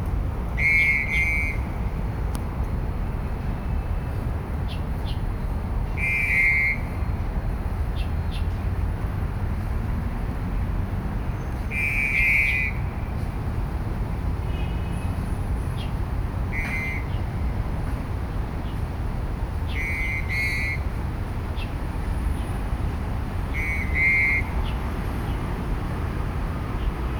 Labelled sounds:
Black-collared Starling (Gracupica nigricollis)
- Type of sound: call